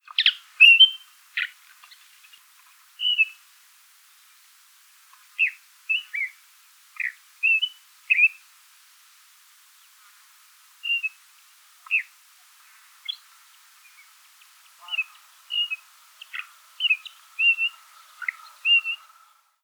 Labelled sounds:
Ant-eating Chat (Myrmecocichla formicivora)
- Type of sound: call
- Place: City of Matlosana (near Klerksdorp), Southern DC, North West, South Africa
- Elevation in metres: 1400
- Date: 2019-10-27 09:00